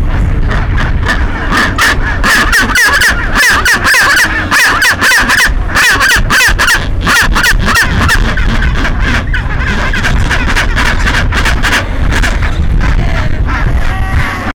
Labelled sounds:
Chinstrap Penguin (Pygoscelis antarcticus)